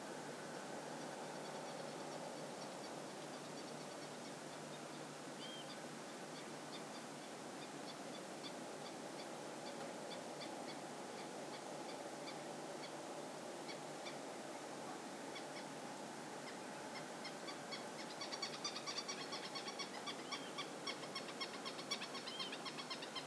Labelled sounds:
Black-tailed Godwit (Limosa limosa)
- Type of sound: flight call, nocturnal flight call, song
- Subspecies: islandica
- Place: Knott End-on-Sea, Fylde, Lancashire, England, United Kingdom
- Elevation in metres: 0
- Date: 2016-09-14 21:16